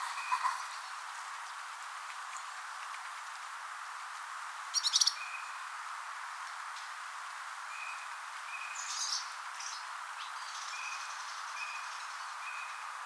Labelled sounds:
Eurasian Teal (Anas crecca)
- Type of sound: call
- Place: Rechka Mishiha village at Baikal Ringing Station, Tankhoy, Irkutsk, Russian Federation
- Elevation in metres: 461
- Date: 2018-05-27 16:08